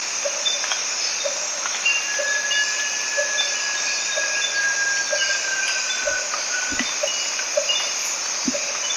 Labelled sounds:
White-winged Potoo (Nyctibius leucopterus)
- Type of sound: song
- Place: 'piste Armontabo', piste de Saut Maripa, Saint-Georges, French Guiana
- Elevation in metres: 90
- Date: 2019-01-26 05:30